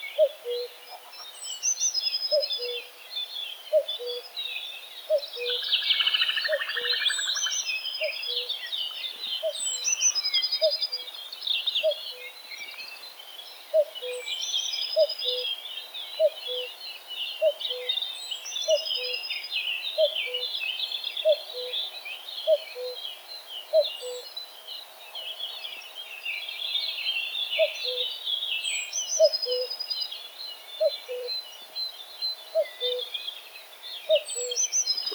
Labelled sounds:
Common Cuckoo (Cuculus canorus)